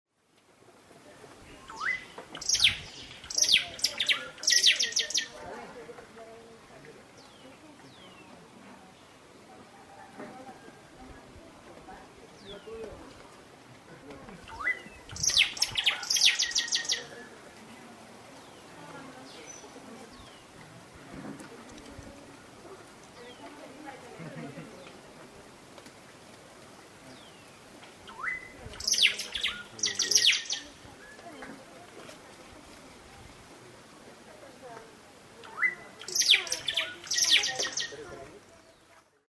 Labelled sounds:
Scrub Blackbird (Dives warczewiczi)
- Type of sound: song
- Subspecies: warczewiczi
- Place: Reserva Natural La Ceiba (Zapotillo - Loja) Cabeza de Toro, Ecuador
- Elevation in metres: 460
- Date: 2014-09-05 07:00